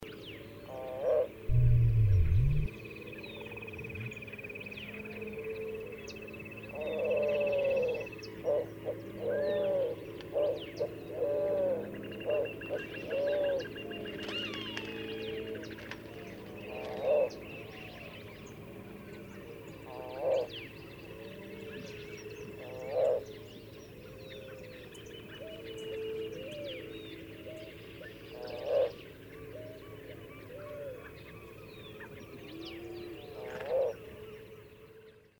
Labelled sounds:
Spot-winged Pigeon (Patagioenas maculosa)
- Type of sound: call, song
- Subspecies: maculosa
- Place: Barra do Quaraí, Brazil
- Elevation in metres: 50
- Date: 2004-08-27 07:38
- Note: Fazenda Santo ångelo. Espinilho parkland